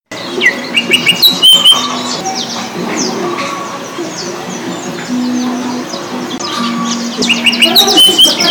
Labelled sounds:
Olivaceous Saltator (Saltator olivascens)
- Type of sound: song
- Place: Florencia, Samaná, Caldas, Colombia
- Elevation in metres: 1600
- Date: 2020-03-21 07:30